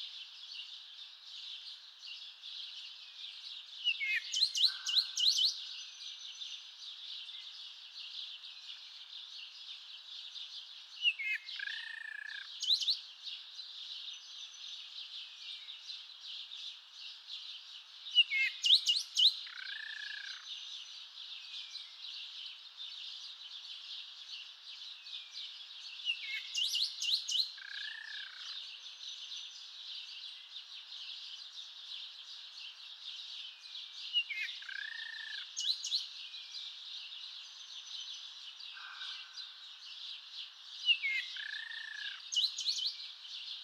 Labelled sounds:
Blue Mockingbird (Melanotis caerulescens)
- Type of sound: song